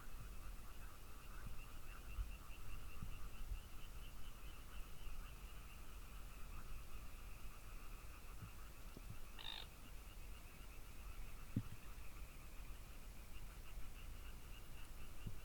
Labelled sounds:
Baillon's Crake (Zapornia pusilla)
- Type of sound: call